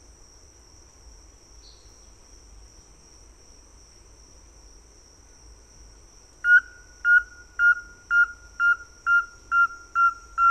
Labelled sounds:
Rusty-belted Tapaculo (Liosceles thoracicus)
- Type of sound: Song